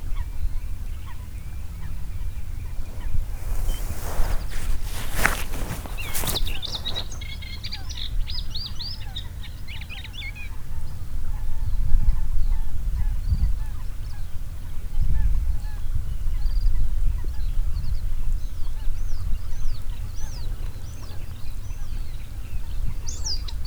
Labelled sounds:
Moustached Warbler (Acrocephalus melanopogon)
- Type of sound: song